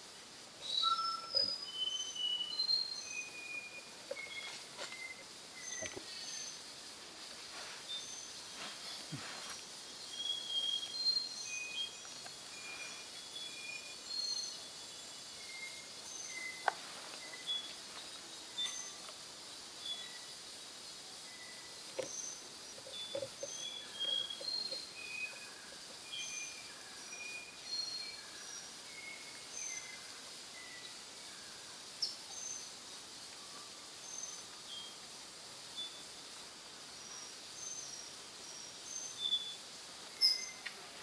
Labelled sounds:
Southern Nightingale-Wren (Microcerculus marginatus)
- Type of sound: alarm call, song
- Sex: male
- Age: adult
- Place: Sinop, Cascalheiras - Mato Grosso, Brazil
- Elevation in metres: 340
- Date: 2022-09-22 10:43
- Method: in the hand